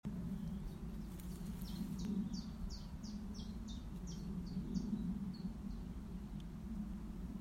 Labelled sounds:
Common Chiffchaff (Phylloscopus collybita)
- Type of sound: song
- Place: Stroud District (near Rodborough Common), Gloucestershire, England, United Kingdom
- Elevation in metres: 160
- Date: 2022-09-18 12:30